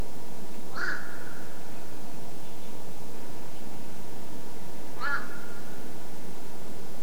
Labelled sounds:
Black-crowned Night Heron (Nycticorax nycticorax)
- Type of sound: nocturnal flight call
- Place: Beaumont-lès-Valence, Drôme, Auvergne-Rhône-Alpes, France
- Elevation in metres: 150
- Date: 2020-04-14 02:31